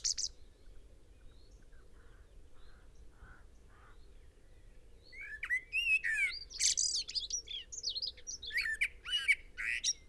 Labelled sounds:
Common Blackbird (Turdus merula)